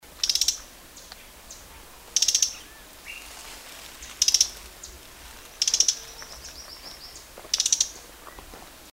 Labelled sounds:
Banded Wren (Thryophilus pleurostictus)
- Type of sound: call
- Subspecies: ravus
- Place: La Ensenada, Costa Rica
- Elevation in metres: 10
- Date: 2014-01-15 09:00